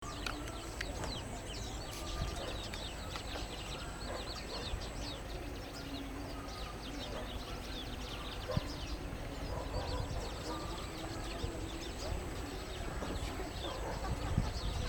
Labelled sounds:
Lined Seedeater (Sporophila lineola)
- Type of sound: song
- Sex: female, male
- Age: adult, juvenile
- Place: Leticia, Leticia, Amazonas, Colombia
- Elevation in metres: 80
- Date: 2018-09-30 08:30
- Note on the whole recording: Se encontró una gran bandada (Hembras, machos, adultos y juveniles), forrajeando en un pastizal a orilla del río, en el puerto de la ciudad de Leticia, Amazonas